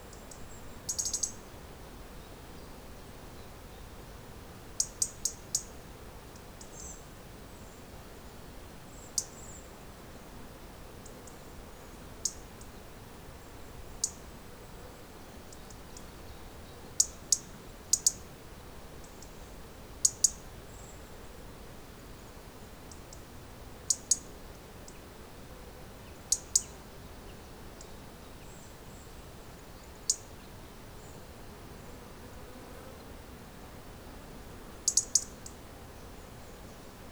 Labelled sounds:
European Robin (Erithacus rubecula)
- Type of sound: call